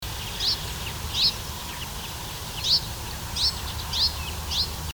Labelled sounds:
Twite (Linaria flavirostris)
- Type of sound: flight call
- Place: Nyköping Municipality, Södermanland County, Sweden
- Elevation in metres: 0
- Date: 2022-10-12 08:20